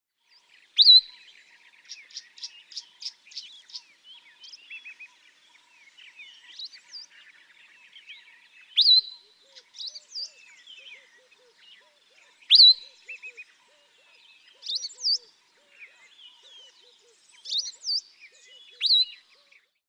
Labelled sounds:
Sombre Greenbul (Andropadus importunus)
- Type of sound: call
- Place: Bontebok National Park, Swellendam, Western Cape, South Africa
- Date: 2017-09-29 08:00